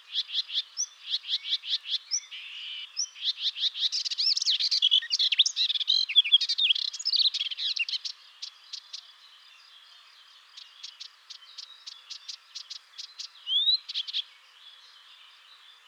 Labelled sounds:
Melodious Warbler (Hippolais polyglotta)
- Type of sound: song